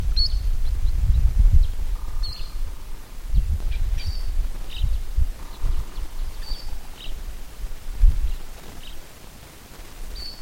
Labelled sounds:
Three-banded Plover (Charadrius tricollaris)
- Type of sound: alarm call
- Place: Jansenville, Eastern Cape, South Africa
- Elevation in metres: 440
- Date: 2014-08-01 11:00